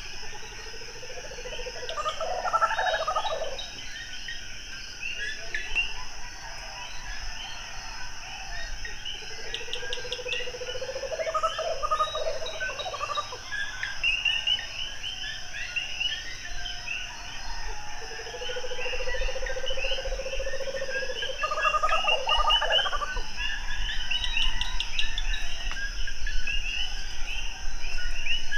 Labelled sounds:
Puerto Rican Owl (Gymnasio nudipes)
- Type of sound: song